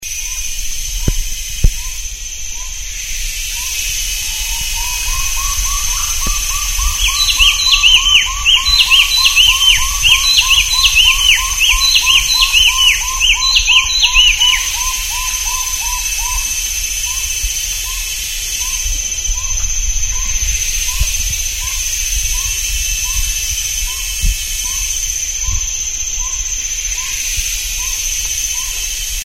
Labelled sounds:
Tody Motmot (Hylomanes momotula)
- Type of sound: song
- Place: Rio Claro, Doradal, Antioquia, Colombia
- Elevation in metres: 1500
- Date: 2009-07-04 10:00